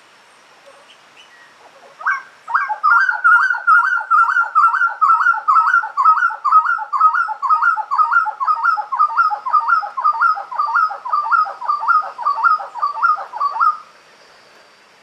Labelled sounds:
Rufous-fronted Wood Quail (Odontophorus erythrops)
- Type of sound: song